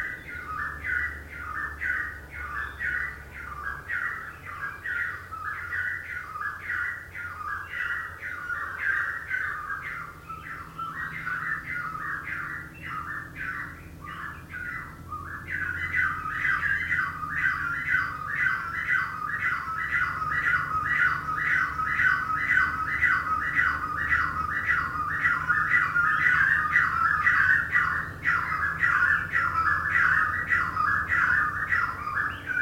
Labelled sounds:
Chestnut Wood Quail (Odontophorus hyperythrus)
- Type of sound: song